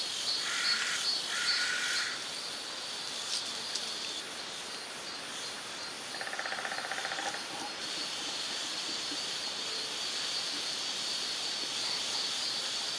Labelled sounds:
Golden-green Woodpecker (Piculus chrysochloros)
- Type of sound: call, drumming, song
- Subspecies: laemostictus
- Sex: male
- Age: adult
- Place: Taquaral de Goiás, Taquaral de Goiás, Goiás, Brazil
- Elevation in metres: 750
- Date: 2023-08-17 11:05
- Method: in the hand